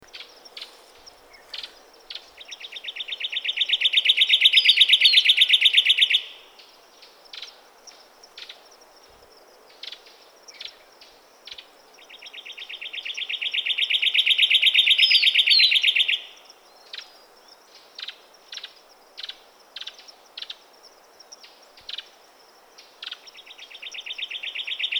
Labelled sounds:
Evergreen Forest Warbler (Bradypterus lopezi)
- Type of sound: song
- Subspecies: granti
- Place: Zomba Plateau, Southern Region, Malawi
- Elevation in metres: 1500
- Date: 2015-12-09 07:51